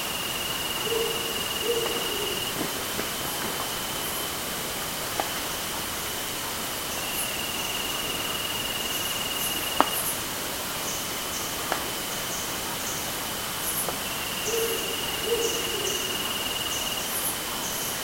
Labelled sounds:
African Wood Owl (Strix woodfordii)
- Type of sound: call